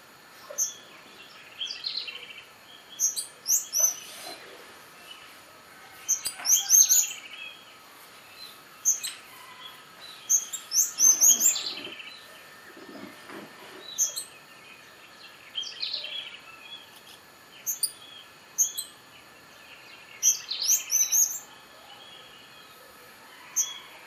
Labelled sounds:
Crowned Slaty Flycatcher (Griseotyrannus aurantioatrocristatus)
- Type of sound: song